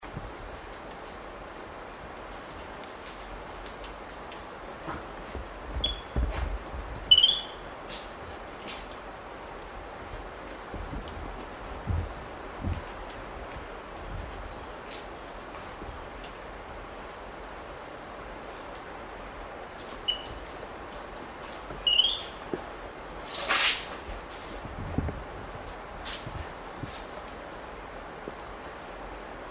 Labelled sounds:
Scale-crested Pygmy Tyrant (Lophotriccus pileatus)
- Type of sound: song
- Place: Parque Natural Tatama, Colombia
- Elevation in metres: 2400
- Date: 2013-03-26 15:00